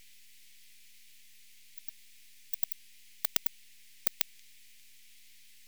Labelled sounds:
Saw-tailed Bush-cricket (Barbitistes serricauda)
- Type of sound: calling song
- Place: Kärnten, Obir bei Klagenfurt, Austria
- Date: 1980-08-28